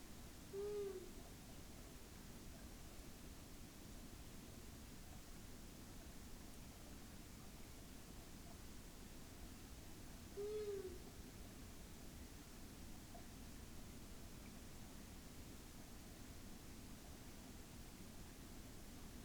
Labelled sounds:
Long-eared Owl (Asio otus)